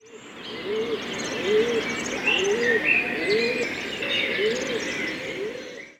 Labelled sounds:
Rock Dove (Columba livia)
- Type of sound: call
- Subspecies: domestica
- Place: Avesa, Verona, Veneto, Italy
- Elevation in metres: 100
- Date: 2019-04-07 08:00